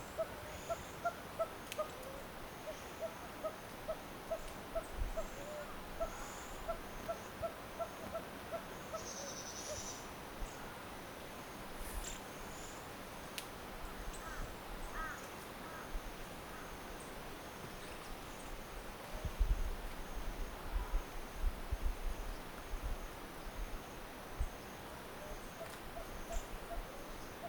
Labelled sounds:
Swinhoe's Pheasant (Lophura swinhoii)
- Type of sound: alarm call, call
- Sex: male
- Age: adult
- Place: Taiwan, Kaohsiung City
- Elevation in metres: 1800
- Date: 2020-04-13 16:20